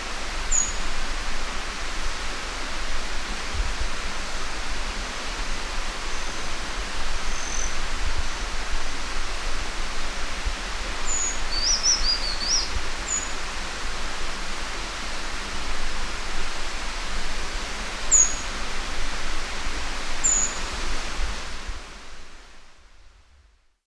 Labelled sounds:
Brown Creeper (Certhia americana)